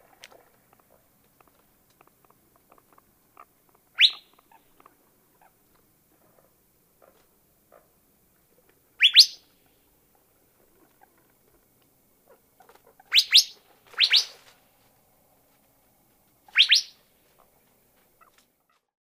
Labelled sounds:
Curve-billed Thrasher (Toxostoma curvirostre)
- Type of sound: call